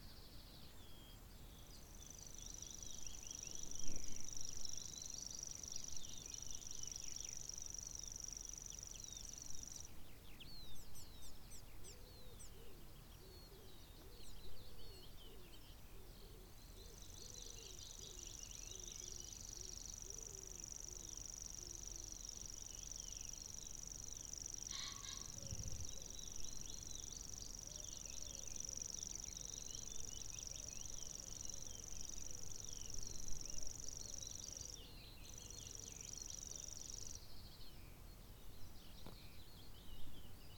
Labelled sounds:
Common Grasshopper Warbler (Locustella naevia)
- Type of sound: song